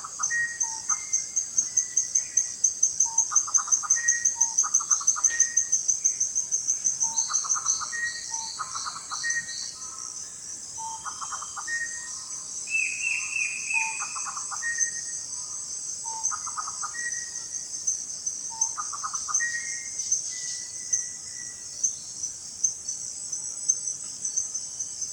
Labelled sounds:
Song Wren (Cyphorhinus phaeocephalus)